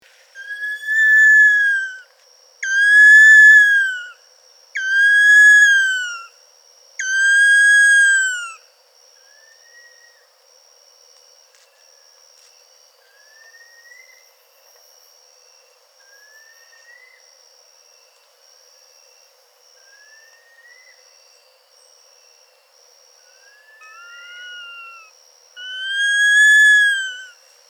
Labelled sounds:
Long-billed Woodcreeper (Nasica longirostris)
- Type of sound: song
- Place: Cristalino Jungle Lodge, MT, Brazil
- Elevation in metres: 250
- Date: 2009-09-30 07:00